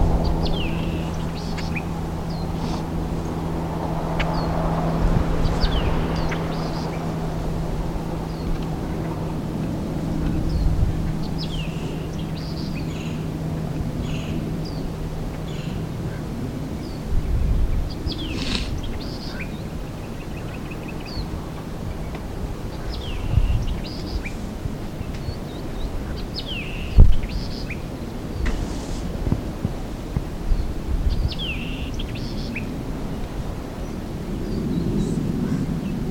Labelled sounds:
White-eyed Vireo (Vireo griseus)
- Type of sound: song